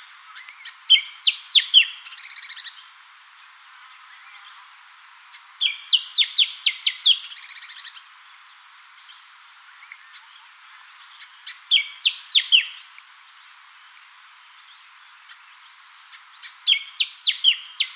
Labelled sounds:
Grey Sunbird (Cyanomitra veroxii)